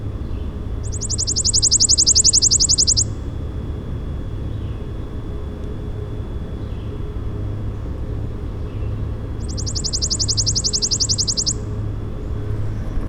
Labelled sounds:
Chipping Sparrow (Spizella passerina)
- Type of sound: song
- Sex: male
- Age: adult
- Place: Mont Royal Cemetery, Montréal, Québec, Canada
- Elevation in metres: 160
- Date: 2023-07-12 08:30
- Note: Singing from the top of a tree